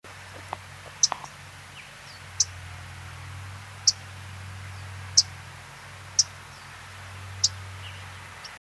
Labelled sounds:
MacGillivray's Warbler (Geothlypis tolmiei)
- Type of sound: call
- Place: Corn Creek Field Station, Desert NWR, NV, United States
- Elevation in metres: 900
- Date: 2018-05-22 09:00